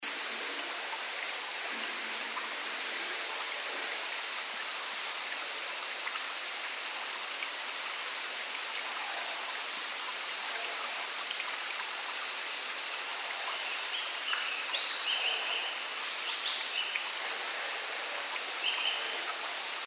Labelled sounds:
Fruithunter (Chlamydochaera jefferyi)
- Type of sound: call
- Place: Mount Kinabalu, Sabah, Borneo, Malaysia
- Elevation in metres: 1660
- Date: 2008-07-10 14:31
- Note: Some people think this bird might be more closely related to the Neotropical cotingas than to anything in the Old World. Vocally it is very similar to several species of Pipreola fruiteaters, e.g. compare with XC8014 and XC14413